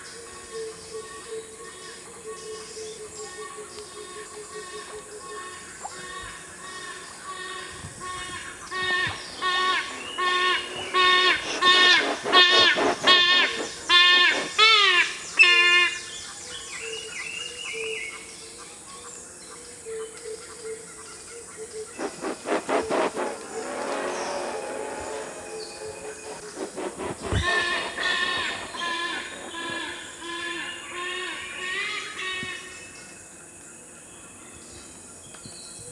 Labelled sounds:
Yellow-casqued Hornbill (Ceratogymna elata)
- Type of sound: call, song
- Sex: male
- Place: Gola Rainforest NP, Sierra Leone
- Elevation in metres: 280
- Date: 2023-02-02 09:53